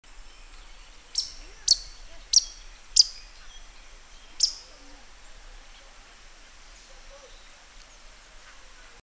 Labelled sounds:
Pied Kingfisher (Ceryle rudis)
- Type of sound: call
- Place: Kidaho, Burera, North, Rwanda
- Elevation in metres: 1900
- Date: 2013-11-09 11:25
- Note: At a Papyrus swamp edge at the north end of Lake Kabera